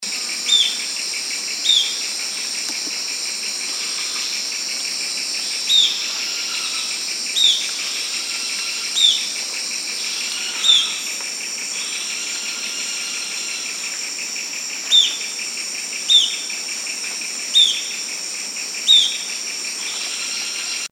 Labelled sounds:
Grey-crowned Flatbill (Tolmomyias poliocephalus)
- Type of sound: call
- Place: Km63 road off BR-174 north of Manaus, AM, Brazil
- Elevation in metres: 100
- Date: 2006-02-02 11:45
- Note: Originally ID'd as Zimmerius gracilipes, apparently in error, see forum discussion